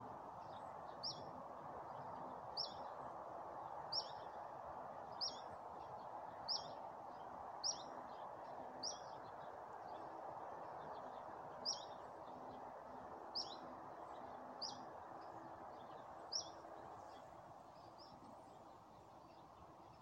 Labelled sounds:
Common Chiffchaff (Phylloscopus collybita)
- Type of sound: call
- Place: Bicko Selo, Općina Garčin, Brodsko-posavska županija, Croatia
- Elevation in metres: 80
- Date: 2020-10-02 07:00